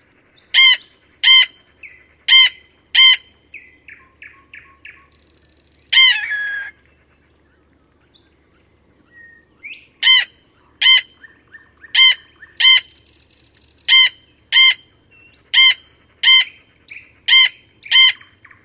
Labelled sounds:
Corn Crake (Crex crex)
- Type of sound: call, female song, female song and call
- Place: Turebyholm, Denmark
- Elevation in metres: 1
- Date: 2010-06-05